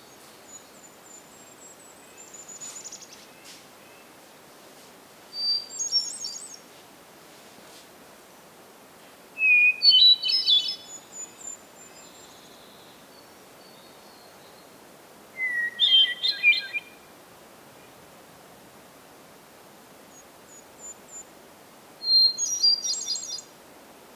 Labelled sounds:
Hermit Thrush (Catharus guttatus)
- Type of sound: song